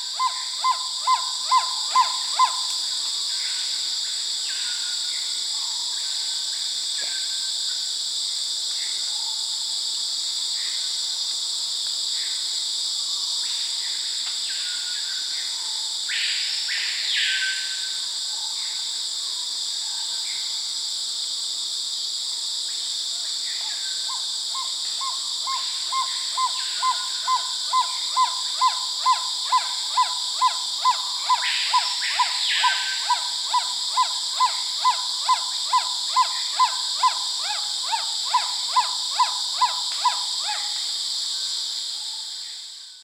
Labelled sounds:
Black-tailed Trogon (Trogon melanurus)
- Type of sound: song